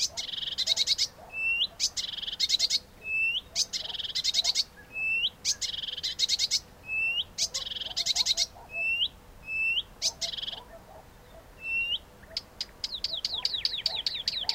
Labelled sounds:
Blyth's Reed Warbler (Acrocephalus dumetorum)
- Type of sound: song